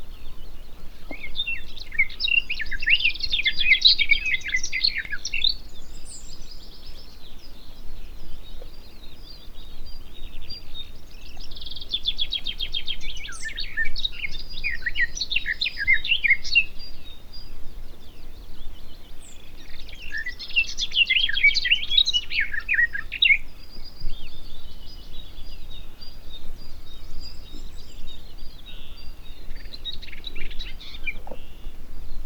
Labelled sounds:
Garden Warbler (Sylvia borin)
- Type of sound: song
- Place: Brandenburg (near Havelaue), Brandenburg, Germany
- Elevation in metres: 20
- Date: 2017-04-30 08:00